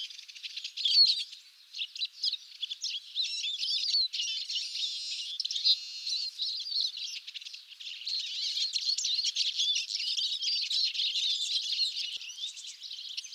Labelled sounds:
Eurasian Siskin (Spinus spinus)
- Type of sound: song